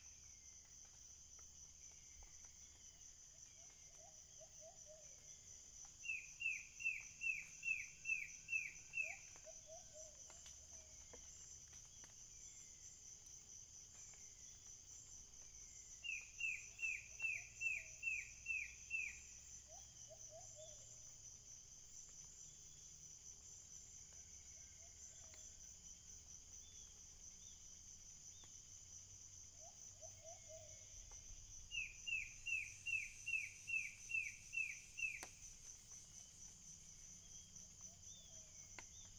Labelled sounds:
Black-headed Antbird (Percnostola rufifrons)
- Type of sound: song